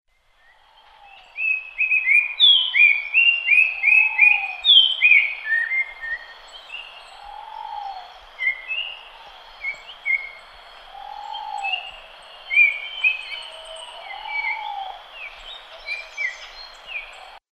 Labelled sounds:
Yellow-backed Oriole (Icterus chrysater)
- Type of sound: song
- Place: La Azulita road, Merida, Venezuela
- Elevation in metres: 1200
- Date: 1995-02-26 08:00
- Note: ID certainty 100%. (Archiv. tape 15 side A track 39 seq. A)